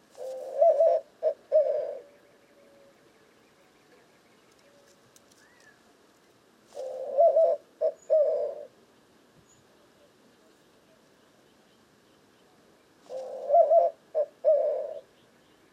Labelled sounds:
White-winged Dove (Zenaida asiatica)